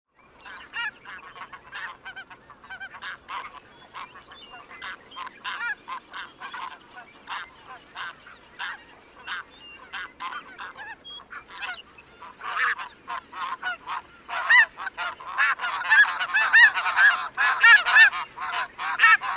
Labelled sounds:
Snow Goose (Anser caerulescens)
- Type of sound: flight call
- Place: Vendel Road, Salton Sea NWR, Brawley, Imperial County, California, United States
- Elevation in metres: -70
- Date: 2018-01-19 10:56
- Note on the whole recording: 1/2 dozen followed by a couple singles in flight over geese flock on field